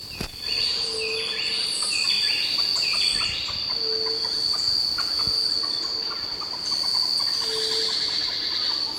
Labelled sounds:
Lined Quail-Dove (Zentrygon linearis)
- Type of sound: song
- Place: Rancho Grande area, Aragua, Venezuela
- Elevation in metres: 1200
- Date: 1993-03-19
- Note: ID certainty 100%. (Archiv. tape 3 side B track 7 seq. A)